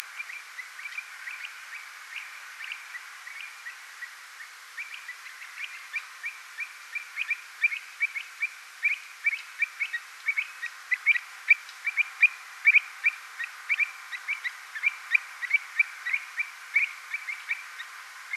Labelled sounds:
Pied Avocet (Recurvirostra avosetta)
- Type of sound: nocturnal flight call
- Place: Bremerhaven, Bremen, Germany
- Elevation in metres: 10
- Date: 2022-06-12 01:00